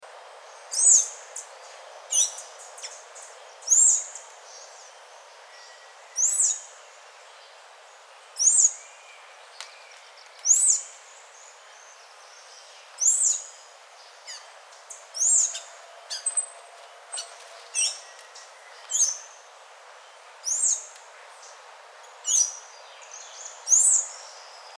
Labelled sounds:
Blue-grey Tanager (Thraupis episcopus)
- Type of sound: call
- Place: Rancho Grande, Parque Nacional Henri Pittier, Aragua, Venezuela
- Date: 2006-12-19 16:20